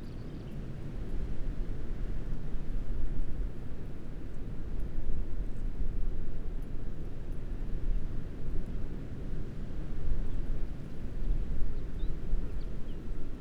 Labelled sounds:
Common Chaffinch (Fringilla coelebs)